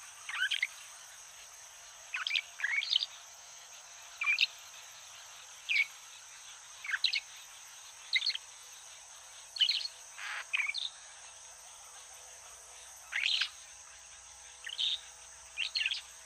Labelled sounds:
Loggerhead Shrike (Lanius ludovicianus)
- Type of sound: song